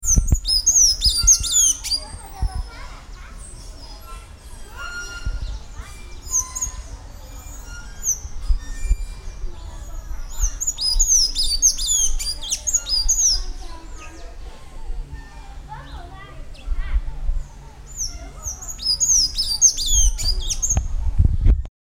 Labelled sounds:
Sayaca Tanager (Thraupis sayaca)
- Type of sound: call
- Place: Iporá, State of Goiás, Brazil
- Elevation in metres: 650
- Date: 2012-03-11 12:30
- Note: Recorded after playback in Associação Atlética Banco do Brasil, AABB